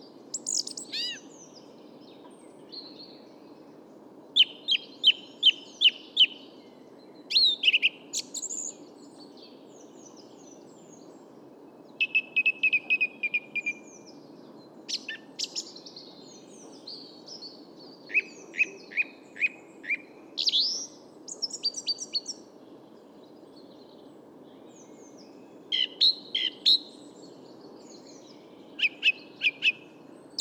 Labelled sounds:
Song Thrush (Turdus philomelos)
- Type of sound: song